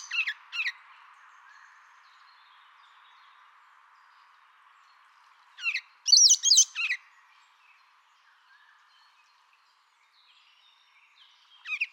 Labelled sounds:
Icterine Warbler (Hippolais icterina)
- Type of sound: song